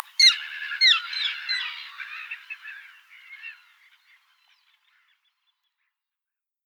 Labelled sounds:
Common Tern (Sterna hirundo)
- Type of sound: alarm call
- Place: Brandenburg (near Zehdenick), Brandenburg, Germany
- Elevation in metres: 50
- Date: 2017-05-26 19:00
- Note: a conflict with a hooded crow. The crow has been followed by two terns until it left the colony